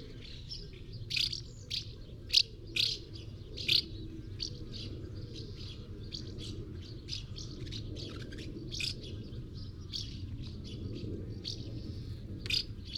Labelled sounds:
Common House Martin (Delichon urbicum)